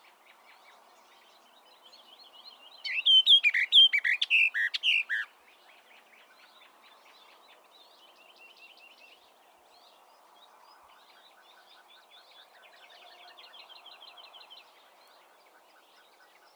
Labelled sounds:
Western Orphean Warbler (Curruca hortensis)
- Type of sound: song